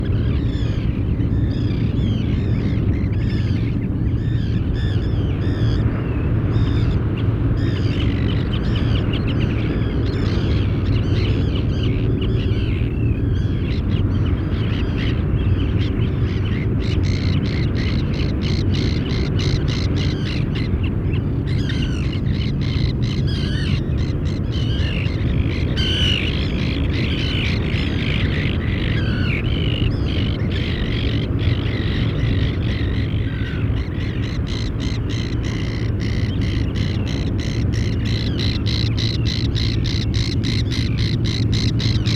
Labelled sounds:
Common Tern (Sterna hirundo)
- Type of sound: call
- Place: Chatham, Barnstable County, Massachusetts, United States
- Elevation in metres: 0
- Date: 2001-08-08